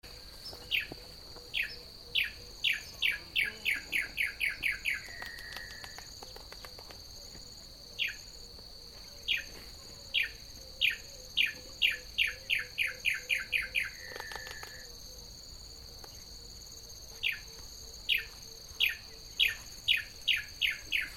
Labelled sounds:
White-winged Swamp Warbler (Bradypterus carpalis)
- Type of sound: song
- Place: Akagera swamp, Gashora, Bugesera, Rwanda
- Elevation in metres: 1330
- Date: 2010-07-10 08:30